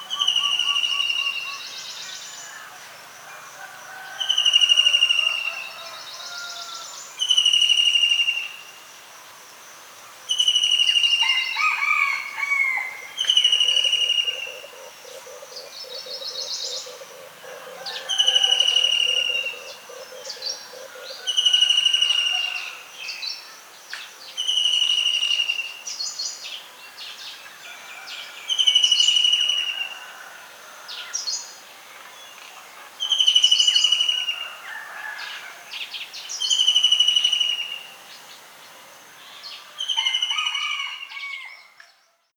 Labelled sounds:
White-throated Kingfisher (Halcyon smyrnensis)
- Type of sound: song